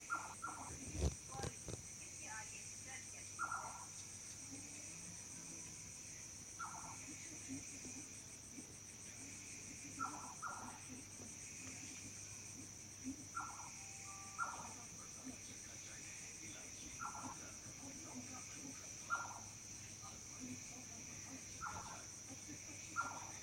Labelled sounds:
Jerdon's Nightjar (Caprimulgus atripennis)
- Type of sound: call
- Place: Bardez (near Penha de França), North Goa, Goa, India
- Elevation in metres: 40
- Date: 2017-11-05 22:23